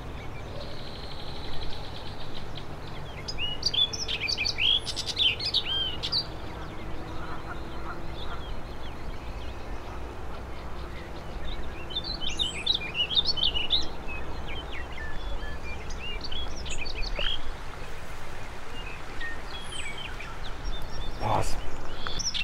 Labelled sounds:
Orchard Oriole (Icterus spurius)
- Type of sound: song